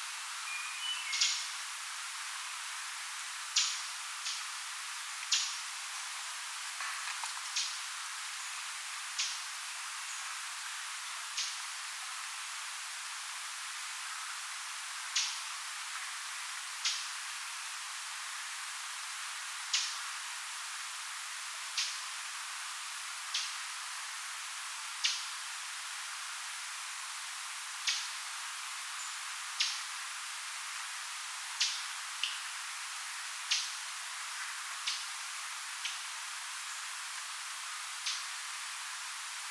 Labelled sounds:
Evergreen Forest Warbler (Bradypterus lopezi)
- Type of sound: call